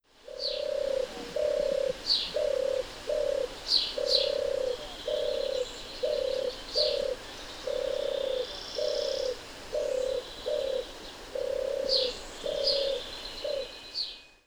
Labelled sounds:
European Turtle Dove (Streptopelia turtur)
- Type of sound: song
- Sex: male
- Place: Pleugriffet, Morbihan, Bretagne, France
- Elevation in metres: 110
- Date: 2017-07-28 12:44
- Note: Tascam DR05 - Wildtronics parabole. Audacity AUBand Filter. Normalized -10dB